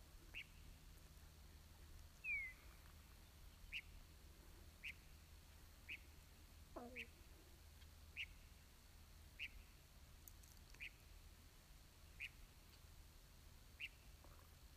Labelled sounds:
Western Meadowlark (Sturnella neglecta)
- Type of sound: call